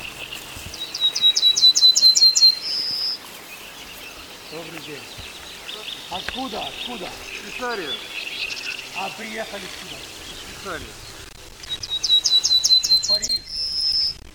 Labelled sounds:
Yellowhammer (Emberiza citrinella)
- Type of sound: song
- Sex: male
- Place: Aĺšany, Stolinski rajon, Brest Region, Belarus
- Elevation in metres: 130
- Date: 2019-05-19 12:40
- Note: from Aĺšany Area, coordinates are NOT the exact location! different bird than XC477535